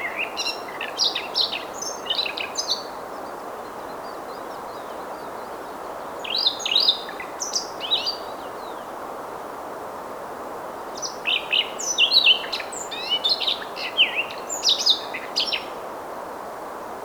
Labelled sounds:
Siberian Rubythroat (Calliope calliope)
- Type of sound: song